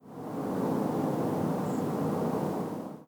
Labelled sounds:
Common Blackbird (Turdus merula)
- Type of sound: nocturnal flight call
- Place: Monument A Georges Brugmann (near Jette), Bruxelles, Belgium
- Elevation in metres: 40
- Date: 2020-03-24 04:21